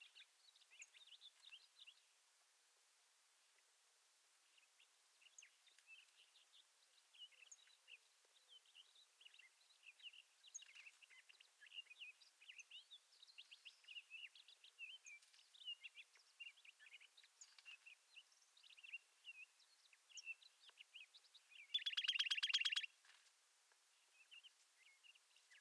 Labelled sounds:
Juniper Titmouse (Baeolophus ridgwayi)